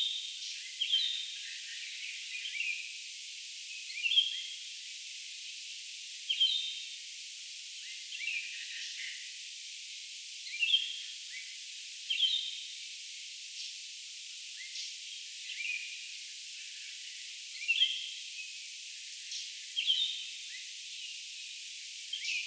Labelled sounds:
Slender-billed Starling (Onychognathus tenuirostris)
- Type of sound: call